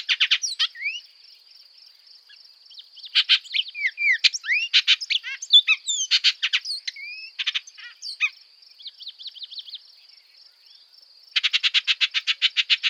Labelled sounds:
Bullock's Oriole (Icterus bullockii)